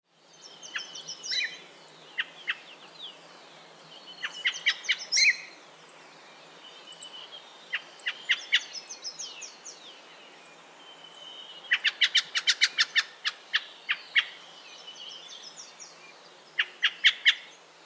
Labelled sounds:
Great Thrush (Turdus fuscater)
- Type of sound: call
- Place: Reserva Rio Blanco, Aguas de Manizales, Manizales, Colombia
- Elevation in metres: 2200
- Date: 2017-02-02 05:54